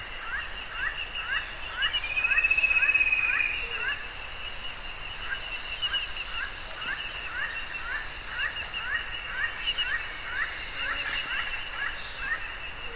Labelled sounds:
Sucre Antpitta (Grallaricula cumanensis)
- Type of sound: song
- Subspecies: cumanensis
- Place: Cerro Negro, Monagas, Venezuela
- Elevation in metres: 1200
- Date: 1994-04-10
- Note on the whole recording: ID certainty 100%. (Archiv. tape 9 side A track 27 seq. A)